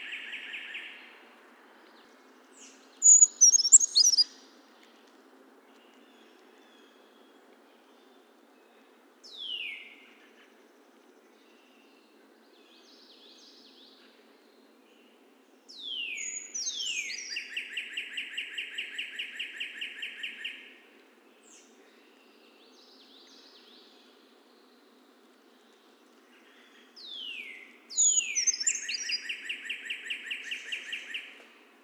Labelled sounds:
Brown Creeper (Certhia americana)
- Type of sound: song